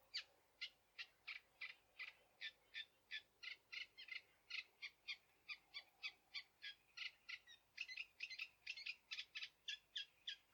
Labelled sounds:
Eurasian Reed Warbler (Acrocephalus scirpaceus)
- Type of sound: song